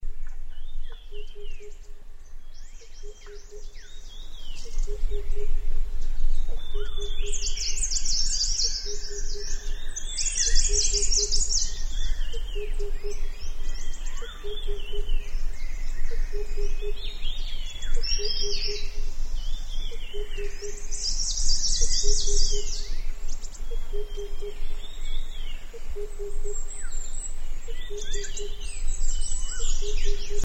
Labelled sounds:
Himalayan Cuckoo (Cuculus saturatus)
- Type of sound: song
- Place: Mandala Pass, Arunachal Pradesh, India
- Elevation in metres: 2000
- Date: 2011-04-15 06:30